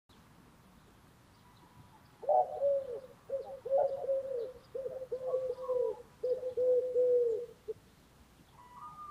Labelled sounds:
Eurasian Collared Dove (Streptopelia decaocto)
- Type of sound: song
- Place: Oder-Spree (near Tauche), Brandenburg, Germany
- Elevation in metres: 70
- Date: 2019-08-03 06:45